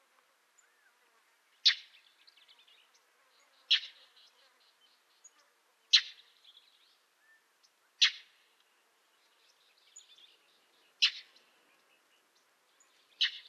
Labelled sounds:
Northern Mockingbird (Mimus polyglottos)
- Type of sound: call